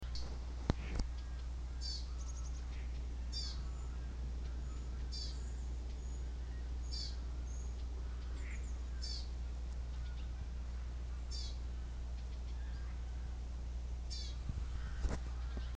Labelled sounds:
Icterine Warbler (Hippolais icterina)
- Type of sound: call
- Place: Brunswick, Lower Saxony, Germany
- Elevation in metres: 70
- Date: 2014-07-10 09:35
- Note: Another bird of same species with same call nearby (also seen)